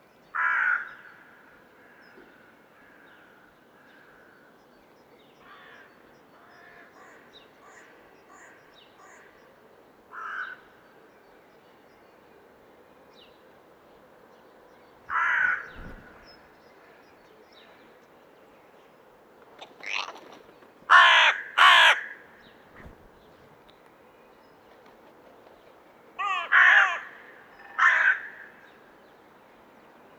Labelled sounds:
Hooded Crow (Corvus cornix)
- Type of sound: call
- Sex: female, male
- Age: adult
- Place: Berlin-Kreuzberg, Germany
- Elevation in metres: 40
- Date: 2024-03-14 06:39
- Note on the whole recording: Hooded crow (Corvus cornix): A number of Hooded crows communicate with each other. Urban park enviroment with maple, poplar, basswood and plane trees, and also some bushes and lawns. OM System LS-P5; Gain: 4 dB; NR: -12 dB; HPF and LPF not applied; SNR-Quality: A (55 dB ISO /ITU). Weather: 8° C, windstill, humid, overcast sky